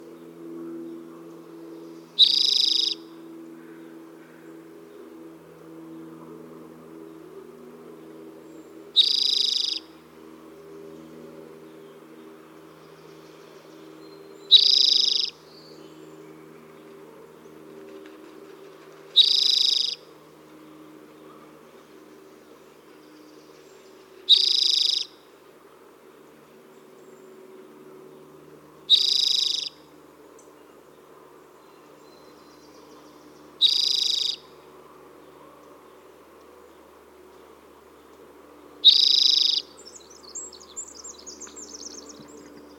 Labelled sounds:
Spotted Towhee (Pipilo maculatus)
- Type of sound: song
- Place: Olympia, Thurston County, Washington, United States
- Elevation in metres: 20
- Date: 2019-05-01 08:51